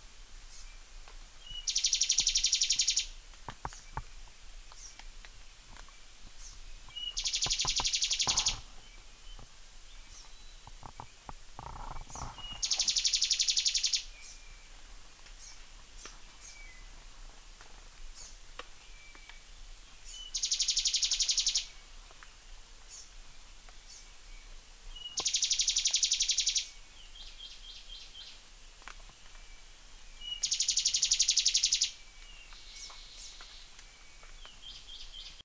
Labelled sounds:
Cinnamon Bracken Warbler (Bradypterus cinnamomeus)
- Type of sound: song